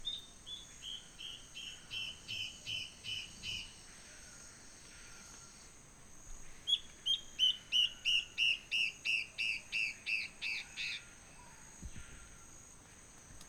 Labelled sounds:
Yellow-browed Antbird (Hypocnemis hypoxantha)
- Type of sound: song
- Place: Anavilhanas Jungle Lodge, municipality of Novo Airão, Rio Negro, Brazil
- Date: 2009-04-04
- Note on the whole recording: track T1907